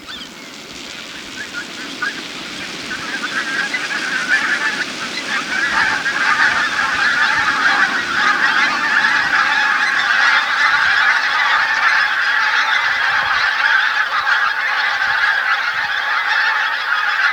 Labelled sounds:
Pink-footed Goose (Anser brachyrhynchus)